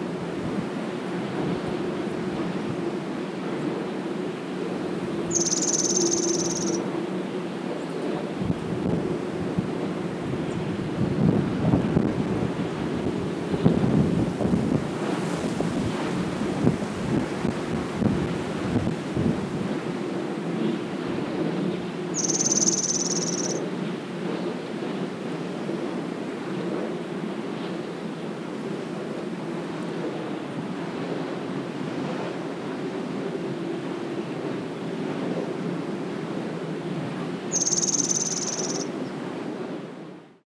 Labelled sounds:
White-sided Flowerpiercer (Diglossa albilatera)
- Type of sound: song